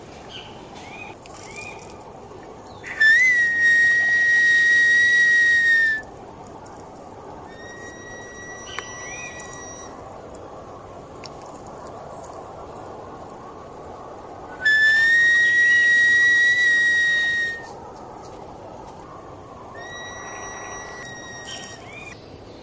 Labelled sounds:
Chaco Eagle (Buteogallus coronatus)
- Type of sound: song
- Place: Goiânia, Goiânia, State of Goiás, Brazil
- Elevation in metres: 800
- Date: 2022-06-25 09:00